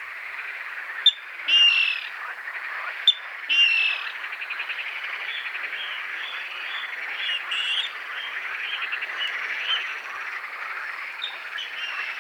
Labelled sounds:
Water Rail (Rallus aquaticus)
- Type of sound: call